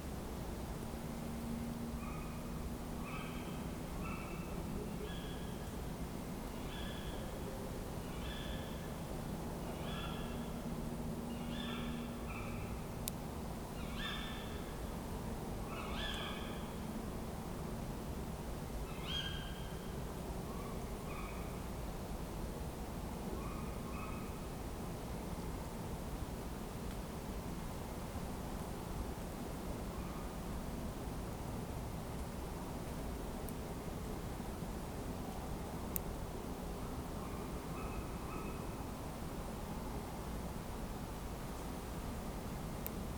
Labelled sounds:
Tawny Owl (Strix aluco)
- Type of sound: call